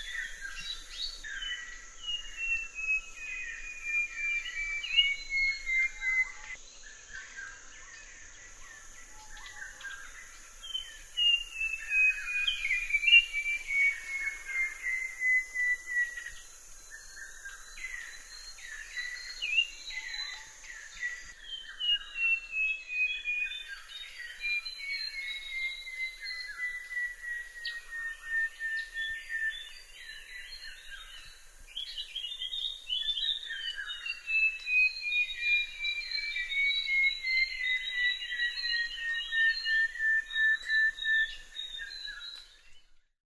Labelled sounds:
Yellow Longbill (Macrosphenus flavicans)
- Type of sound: song